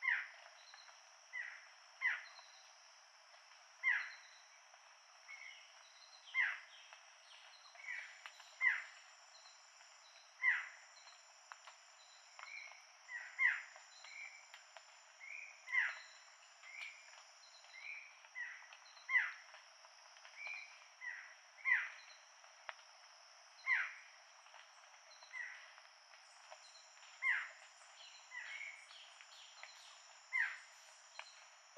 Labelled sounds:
Mouse-colored Antshrike (Thamnophilus murinus)
- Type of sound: call